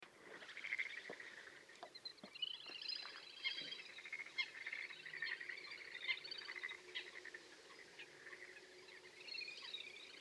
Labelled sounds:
Little Grebe (Tachybaptus ruficollis)
- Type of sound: call
- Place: Outer Ring Forest Belt, Minhang, Shanghai, China
- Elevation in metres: 10
- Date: 2018-04-03 10:32